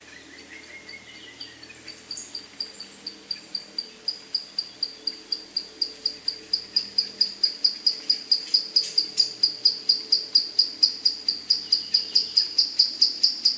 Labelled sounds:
Plain-winged Woodcreeper (Dendrocincla turdina)
- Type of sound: song
- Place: Parque Nacional da Serra do Itajaí, Botuverá, Santa Catarina, Brazil
- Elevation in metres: 340
- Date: 2013-09-19 09:31